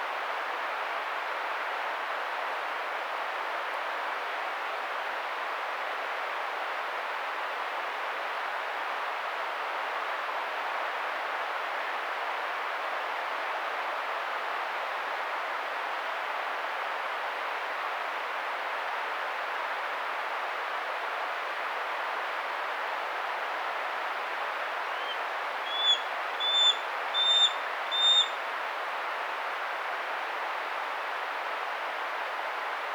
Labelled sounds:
Harris's Hawk (Parabuteo unicinctus)